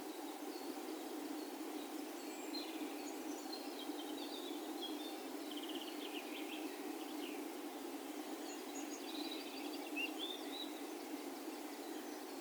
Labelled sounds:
European Robin (Erithacus rubecula)
- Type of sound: song